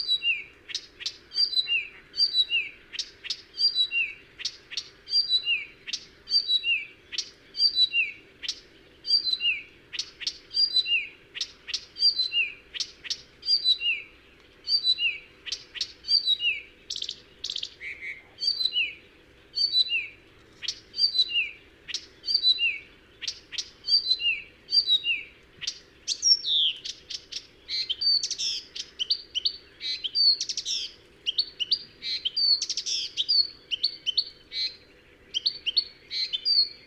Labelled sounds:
Blyth's Reed Warbler (Acrocephalus dumetorum)
- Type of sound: song